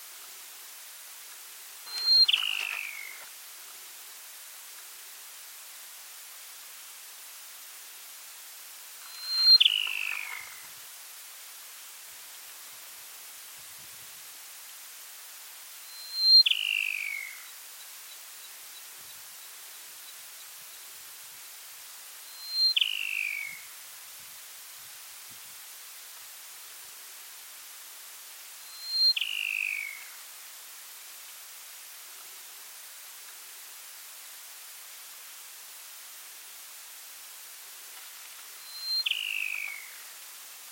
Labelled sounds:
African Rock Pipit (Anthus crenatus)
- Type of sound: call
- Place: Cradock, Stormberg District, Eastern Cape, South Africa
- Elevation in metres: 1200
- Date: 2015-10-26 14:30
- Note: Bird seen calling from a prominent rock on a hillside overlooking a deep valley. Several birds were seen and heard in the area